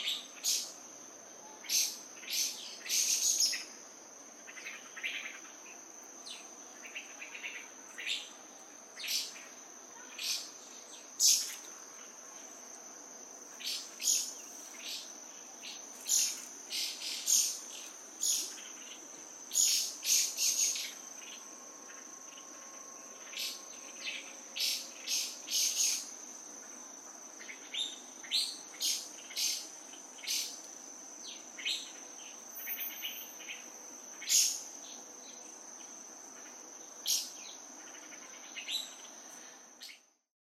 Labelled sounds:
White-browed Laughingthrush (Pterorhinus sannio)
- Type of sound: call